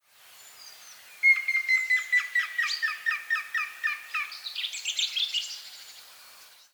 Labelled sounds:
Grey-headed Woodpecker (Picus canus)
- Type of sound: song
- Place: Groß-Gerau (near Mörfelden-Walldorf), Darmstadt, Hessen, Germany
- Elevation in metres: 100
- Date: 2021-02-20 08:00